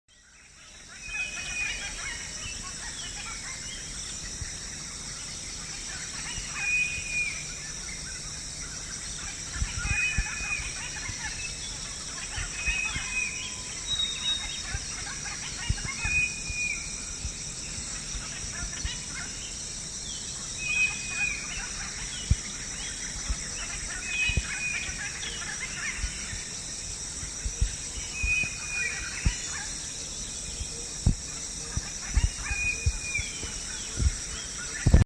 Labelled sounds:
Yellow-throated Cuckoo (Chrysococcyx flavigularis)
- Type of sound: song
- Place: American University of Central Africa (AUCA), Equatorial Guinea
- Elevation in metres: 650
- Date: 2016-01-14 07:00
- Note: Alternate song type from XC186096, although this bird did give that song type after playback (after this recording was made). Repeated, plaintive 'hee-heer'. Singing in lowland flooded forest. eBird checklist